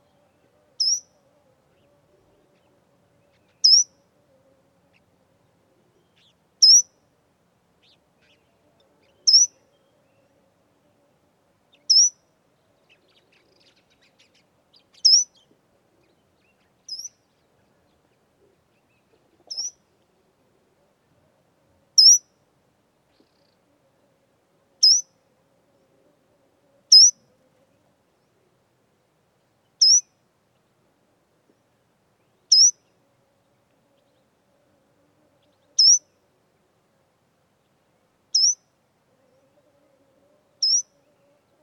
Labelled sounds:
Malachite Sunbird (Nectarinia famosa)
- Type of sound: call
- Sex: male
- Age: adult
- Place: Makana Local Municipality (near KwaNdwanyana), Western District, Eastern Cape, South Africa
- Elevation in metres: 110
- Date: 2021-07-28 11:30
- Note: Male bird seen giving this single note call from the top of a bush near some flowering Aloe feroxes in mid winter